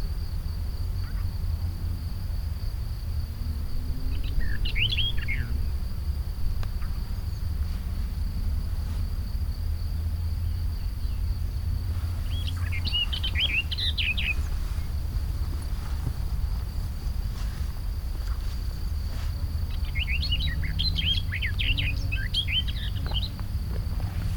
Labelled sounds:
Barred Warbler (Curruca nisoria)